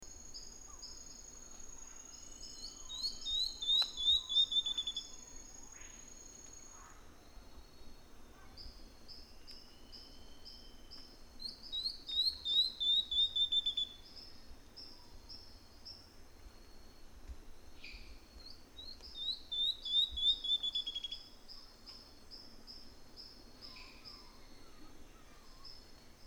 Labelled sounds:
Dusky Leaftosser (Sclerurus obscurior)
- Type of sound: song
- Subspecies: macconnelli
- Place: Parauapebas, State of Pará- Serra do Carajás-Serra Norte, Brazil
- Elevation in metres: 360
- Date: 2019-04-27 07:30